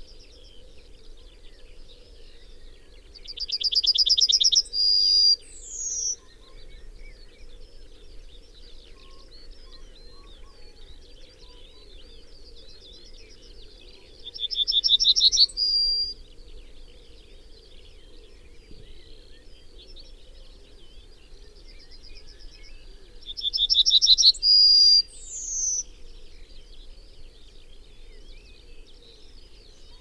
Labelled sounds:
Yellowhammer (Emberiza citrinella)
- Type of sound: song